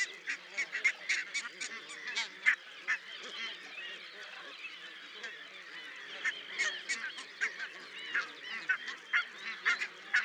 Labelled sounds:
Barnacle Goose (Branta leucopsis)
- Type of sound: call